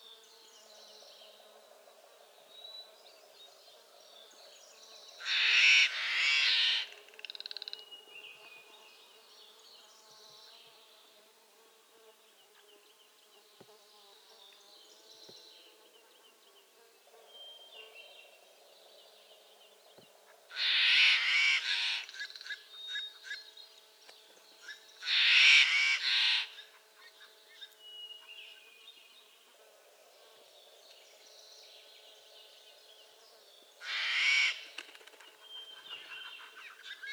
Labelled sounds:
Steller's Jay (Cyanocitta stelleri)
- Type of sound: call